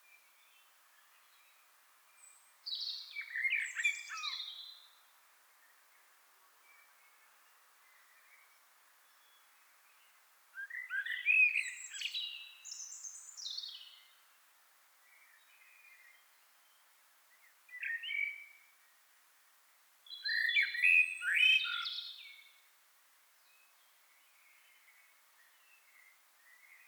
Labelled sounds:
Common Blackbird (Turdus merula)
- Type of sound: dawn song